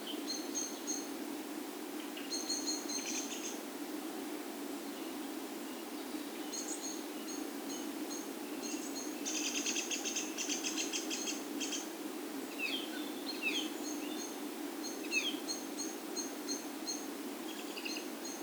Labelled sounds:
Song Thrush (Turdus philomelos)